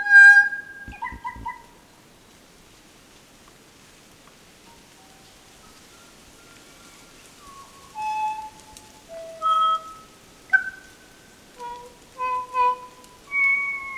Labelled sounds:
North Island Kokako (Callaeas wilsoni)